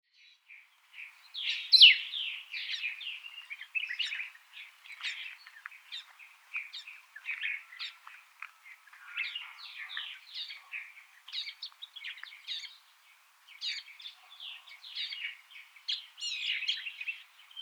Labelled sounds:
Black Bulbul (Hypsipetes leucocephalus)
- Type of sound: call, song
- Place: Heilongtan Park, Lijiang, Yunnan, China
- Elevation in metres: 5400
- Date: 2021-07-09 07:30